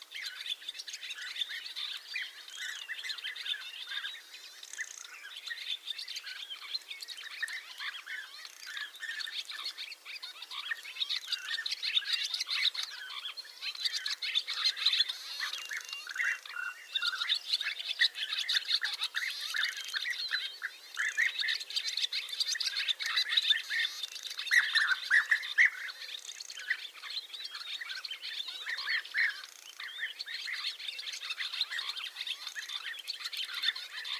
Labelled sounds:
European Bee-eater (Merops apiaster)